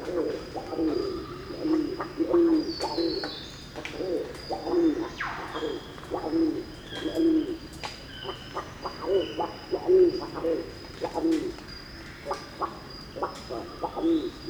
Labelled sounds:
Wompoo Fruit Dove (Ptilinopus magnificus)